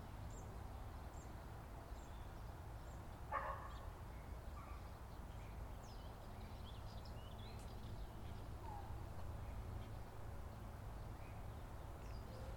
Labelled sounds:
Sardinian Warbler (Curruca melanocephala)
- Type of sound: song